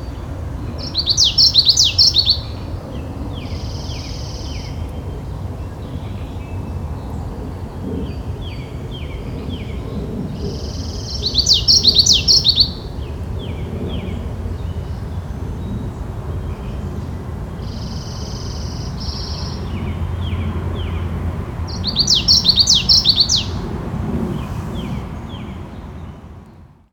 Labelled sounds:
Common Yellowthroat (Geothlypis trichas)
- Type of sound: song